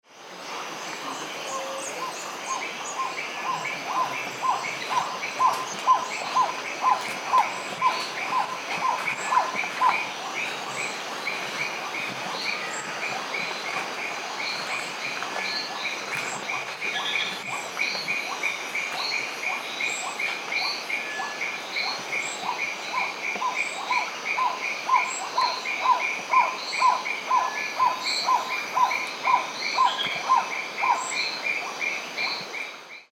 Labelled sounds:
Black-tailed Trogon (Trogon melanurus)
- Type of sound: song
- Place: Pantiacolla Lodge, Madre de Dios, Peru
- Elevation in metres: 420
- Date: 2019-09-26 17:30